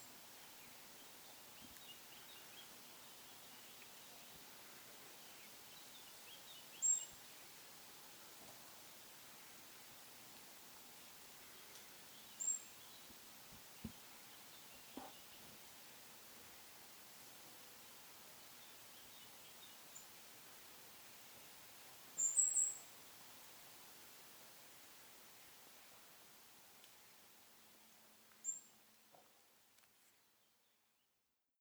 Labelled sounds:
Common Firecrest (Regulus ignicapilla)
- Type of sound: call